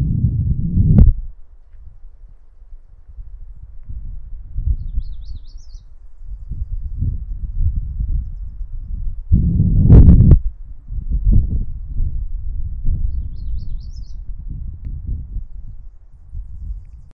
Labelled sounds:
Magnolia Warbler (Setophaga magnolia)
- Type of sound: song